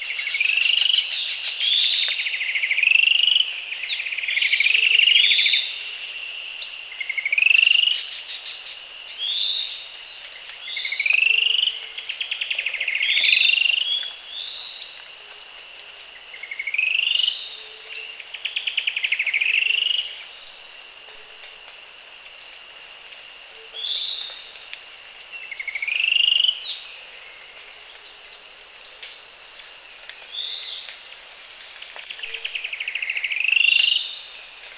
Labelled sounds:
Rufous-fronted Tailorbird (Orthotomus frontalis)
- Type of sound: song